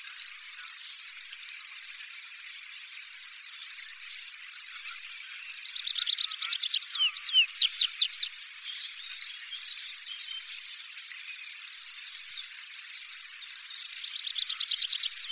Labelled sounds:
Tree Pipit (Anthus trivialis)
- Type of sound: song